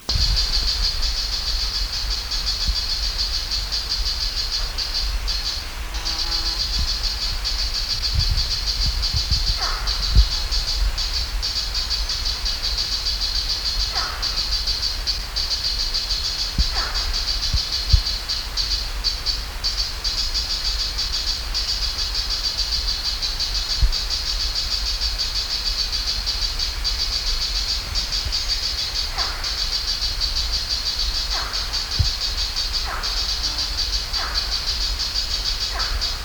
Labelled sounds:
Olive Sunbird (Cyanomitra olivacea)
- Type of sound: alarm call
- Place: Ndundulu, Udzungwa Mts, Iringa Region, Tanzania
- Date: 1991-08-04